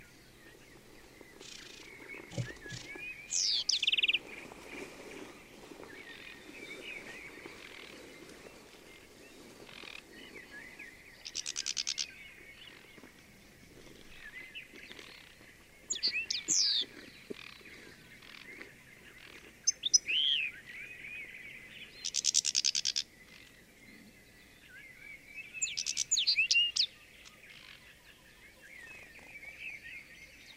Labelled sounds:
Whinchat (Saxicola rubetra)
- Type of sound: imitation, song
- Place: Hummelstaviken, Trögden, Uppland, Sweden
- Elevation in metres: 0
- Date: 2020-05-29 02:45
- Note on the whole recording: Very odd sounding bird most clearly heard 01:39-. Ditch covered by reeds in a farmed field. Reeds in a sweetwater lake nearby. Clearly a good mimic. Acrocephalus dumetorum? Saxicola rubetra? Wrong habitat for Acrocephalus dumetorum. Unusual character and odd choise of targets for mimicry for Saxicola rubetra. Very strange sounding for Luscinia svecica. Regular sounding Saxicola rubetra 02:28. Acrocephalus schoenobaenus thoughout, but most clearly heard 04:24- Same bird as XC563244